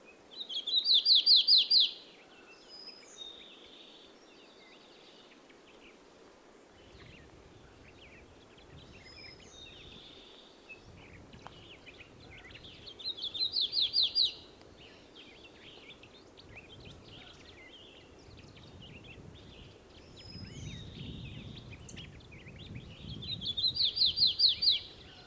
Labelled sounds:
Painted Whitestart (Myioborus pictus)
- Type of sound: song
- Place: Prescott National Forest (near Mayer), Yavapai County, Arizona, United States
- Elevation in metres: 1800
- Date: 2014-03-23 09:00